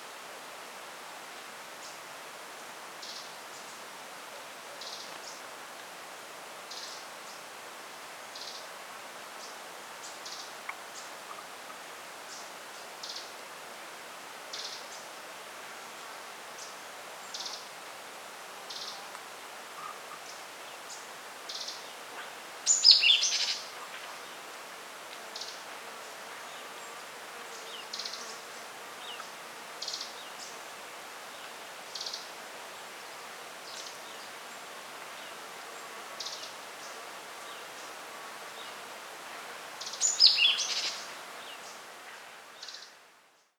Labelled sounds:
Japanese Tit (Parus minor)
- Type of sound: song